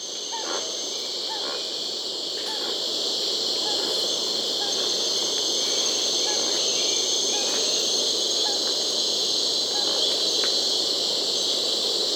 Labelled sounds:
Spix's Guan (Penelope jacquacu)
- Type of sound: call
- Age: adult
- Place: Machadinho d'Oeste, Rondônia, Brazil
- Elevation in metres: 120
- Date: 2023-09-24 08:00